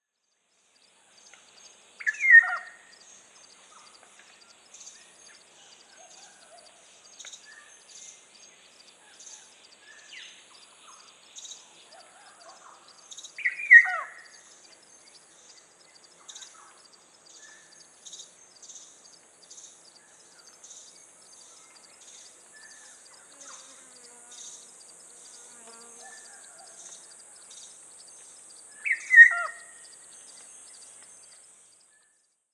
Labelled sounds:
Green Oriole (Oriolus flavocinctus)
- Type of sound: call
- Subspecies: flavotinctus
- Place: Cow Bay, Douglas Shire, Queensland, Australia
- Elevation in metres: 50
- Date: 2017-01-18 08:30